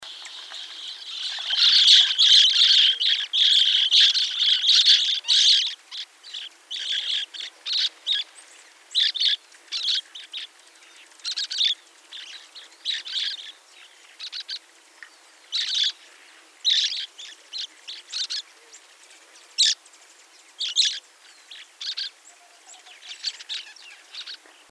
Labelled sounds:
Mountain Parakeet (Psilopsiagon aurifrons)
- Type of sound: call
- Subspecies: aurifrons
- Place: Lomas de Lachay, Lima, Peru
- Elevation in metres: 150
- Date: 2010-01-22 10:52